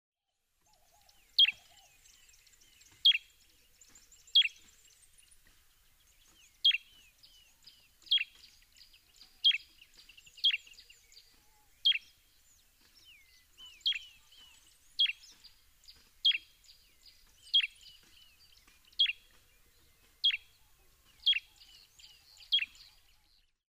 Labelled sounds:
Singing Cisticola (Cisticola cantans)